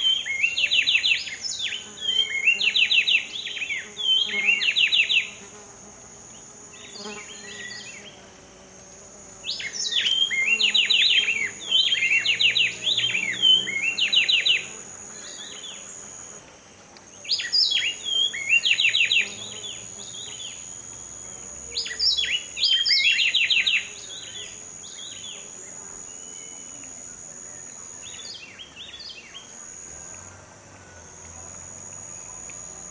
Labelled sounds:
Rufous-breasted Wren (Pheugopedius rutilus)
- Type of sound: song